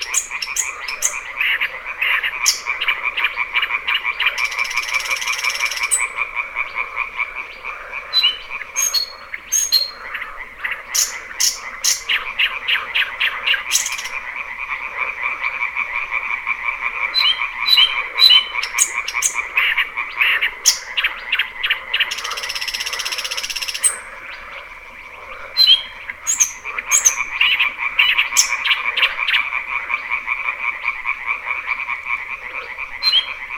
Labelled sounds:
Thrush Nightingale (Luscinia luscinia)